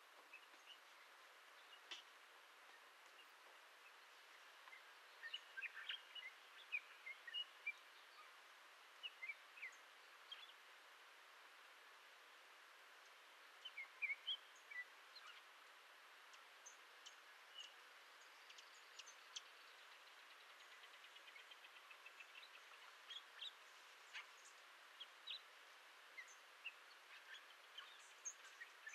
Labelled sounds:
Scott's Oriole (Icterus parisorum)
- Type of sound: subsong